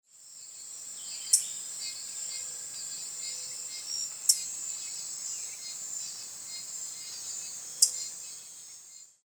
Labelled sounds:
Orange-billed Sparrow (Arremon aurantiirostris)
- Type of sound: call
- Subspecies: occidentalis
- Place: Esmeraldas: Playa de Oro, village and vicinity, Río Santiago, Ecuador
- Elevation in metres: 70
- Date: 1997-11-26